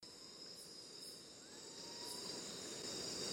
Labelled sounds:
Gould's Frogmouth (Batrachostomus stellatus)
- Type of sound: call
- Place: Sri Phang-nga National Park, Khuraburi, Thailand
- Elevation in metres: 360
- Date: 2015-02-09 20:00